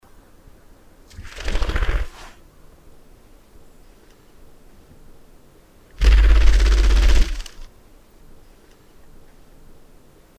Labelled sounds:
Spruce Grouse (Canachites canadensis)
- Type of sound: drumming
- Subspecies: canadensis
- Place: Boot Cove Trail, Washington Co., Maine, United States
- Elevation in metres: 70
- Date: 2010-04-04 08:30
- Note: wing beats from a bird flying up to a tree, followed by drum as the bird flew down to the ground in a flight display